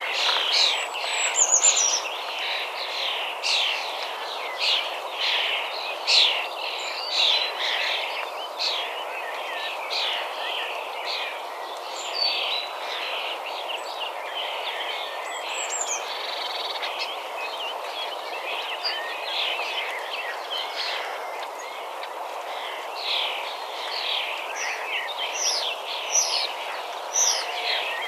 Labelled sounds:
Common Starling (Sturnus vulgaris)
- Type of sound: call
- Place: Augsburg, Hugenotten Weg, Germany
- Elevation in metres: 500
- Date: 2014-05-15 06:30
- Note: a flock of 8 birds - at a open area in mixed forest - same birds as XC178347